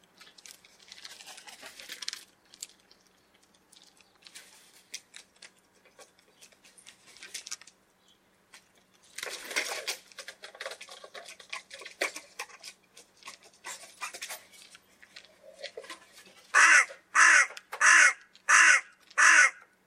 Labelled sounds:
Hooded Crow (Corvus cornix)